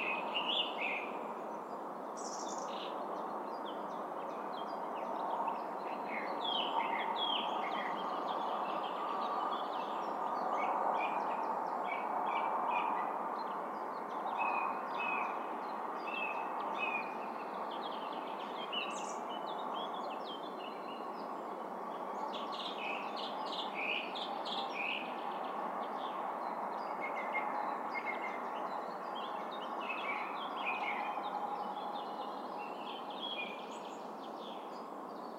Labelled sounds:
Song Thrush (Turdus philomelos)
- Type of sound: song